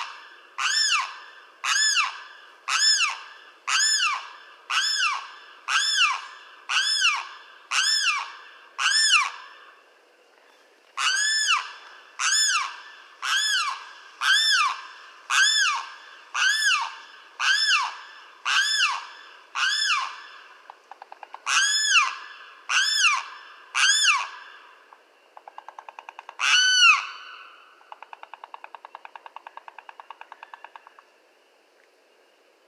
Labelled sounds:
Limpkin (Aramus guarauna)
- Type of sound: call